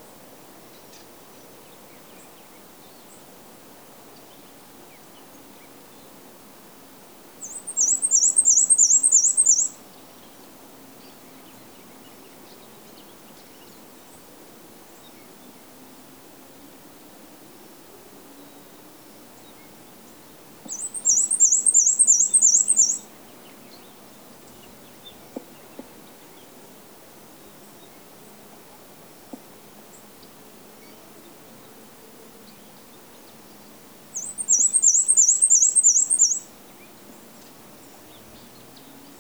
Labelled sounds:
Black-and-white Warbler (Mniotilta varia)
- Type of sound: song